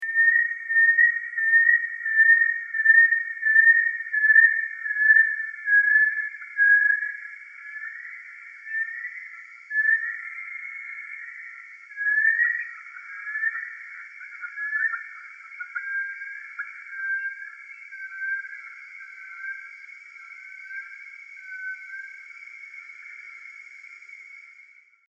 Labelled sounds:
Uniform Crake (Amaurolimnas concolor)
- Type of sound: song
- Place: Mozeskreek area, W Suriname, Suriname
- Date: 2014-03-11 18:00